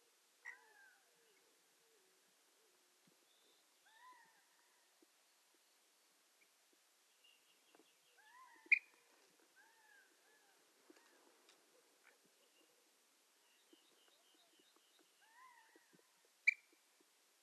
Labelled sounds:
Ash-throated Flycatcher (Myiarchus cinerascens)